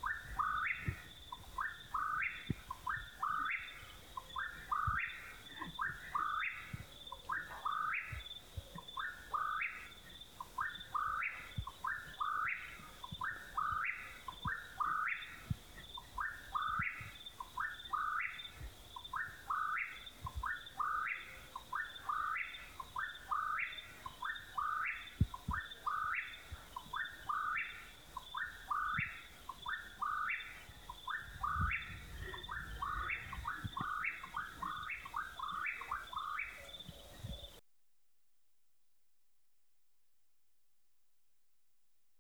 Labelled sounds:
Mexican Whip-poor-will (Antrostomus arizonae)
- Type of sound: song